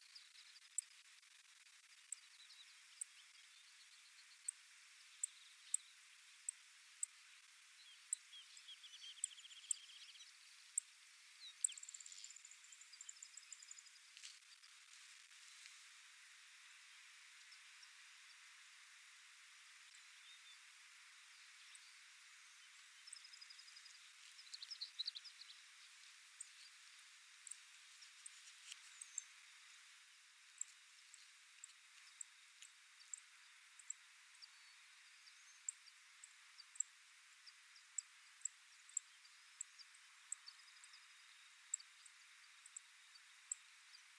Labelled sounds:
Bell's Sparrow (Artemisiospiza belli)